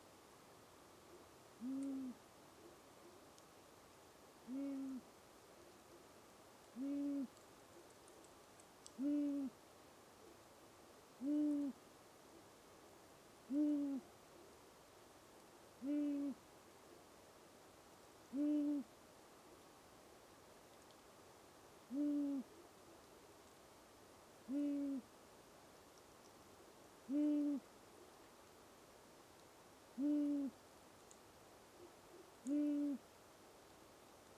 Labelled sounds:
Long-eared Owl (Asio otus)
- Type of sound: call